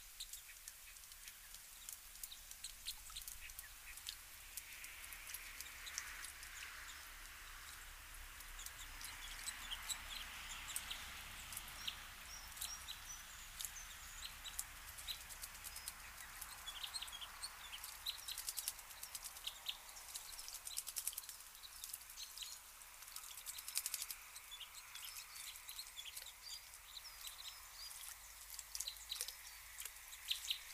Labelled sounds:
Red Crossbill (Loxia curvirostra)